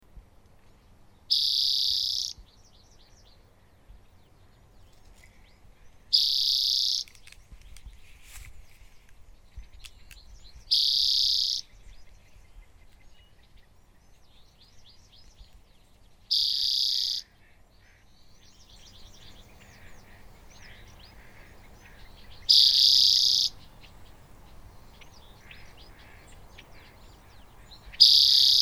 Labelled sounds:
Spotted Towhee (Pipilo maculatus)
- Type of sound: song
- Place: Island View Beach Regional Park, Central Saanich, Vancouver Island, BC, Canada
- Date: 2012-07-07 08:11
- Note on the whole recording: adult male; good quality Recorded on a Marantz PMD661 recorder using a Sennheiser ME66 microphone